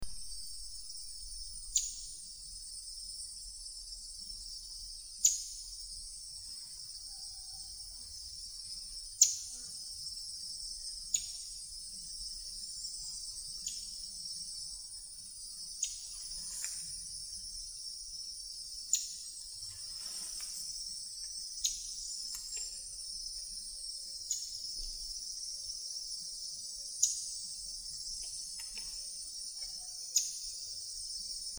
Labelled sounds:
Pygmy Cupwing (Pnoepyga pusilla)
- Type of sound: call
- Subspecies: rufa
- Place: Gunung Tangkuban Parahu, Lembang, Bandung Barat, Jawa Barat, Indonesia
- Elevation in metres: 1700
- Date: 2014-09-27 12:36
- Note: Calls whilst feeding. Habitat secondary forest